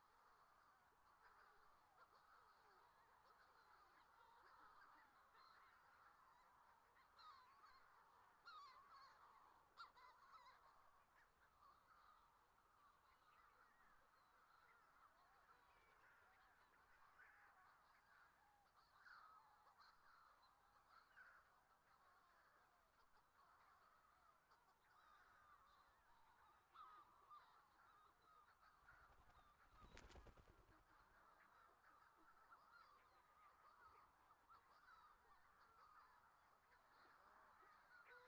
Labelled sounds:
Manx Shearwater (Puffinus puffinus)